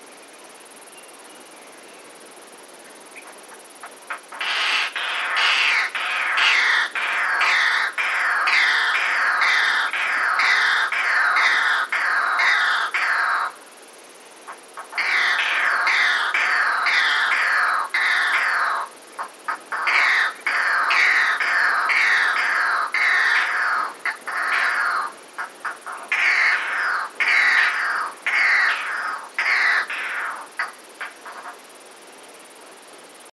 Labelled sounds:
Plain Bush-hen (Amaurornis olivacea)
- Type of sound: song